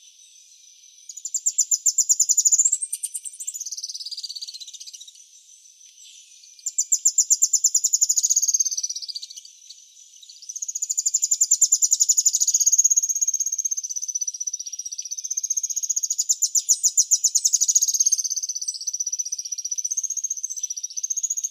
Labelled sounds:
Red-faced Spinetail (Cranioleuca erythrops)
- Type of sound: song
- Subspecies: erythrops
- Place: Reserva Mangaloma, Pichincha, Ecuador
- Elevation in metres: 850
- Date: 2015-03-16 06:30